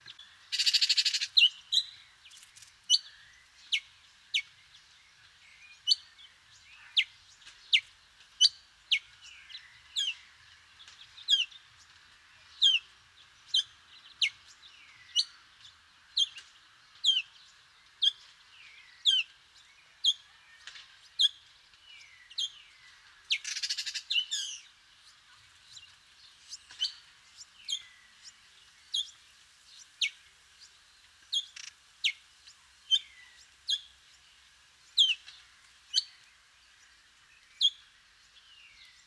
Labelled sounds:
Streak-backed Oriole (Icterus pustulatus)
- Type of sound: call
- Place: San Agustín de las Juntas, San Agustín de las Juntas, Oaxaca, Mexico
- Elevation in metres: 1500
- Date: 2022-06-12 15:38